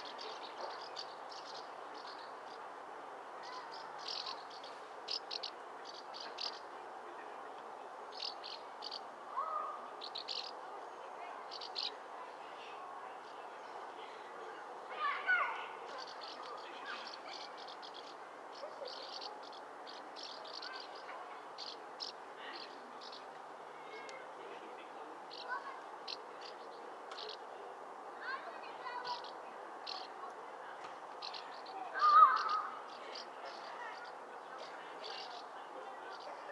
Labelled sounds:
Common House Martin (Delichon urbicum)
- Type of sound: flight call